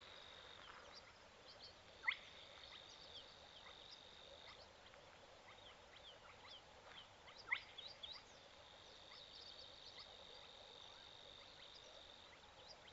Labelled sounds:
Savi's Warbler (Locustella luscinioides)
- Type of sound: song
- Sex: male
- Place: Poretskiy rayon, Chuvashia, Russian Federation
- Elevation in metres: 80
- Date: 2013-04-21 04:30